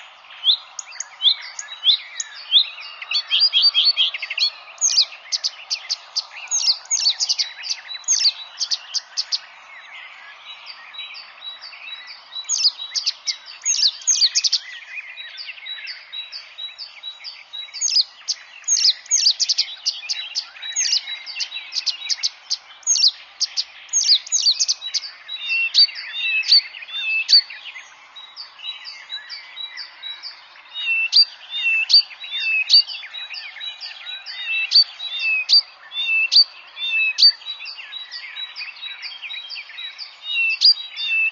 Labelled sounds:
Blyth's Reed Warbler (Acrocephalus dumetorum)